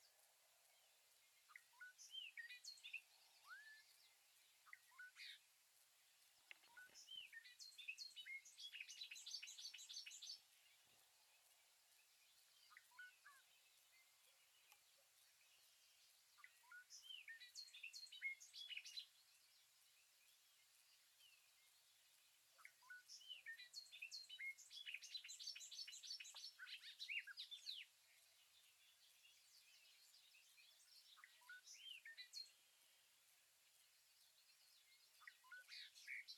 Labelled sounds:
Bobolink (Dolichonyx oryzivorus)
- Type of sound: song